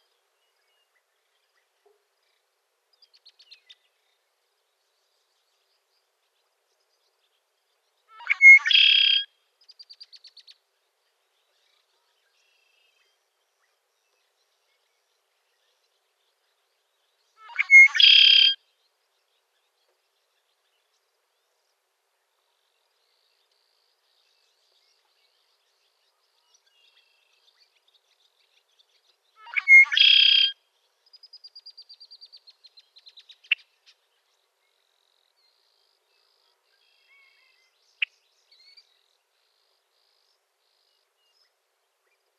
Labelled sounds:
Red-winged Blackbird (Agelaius phoeniceus)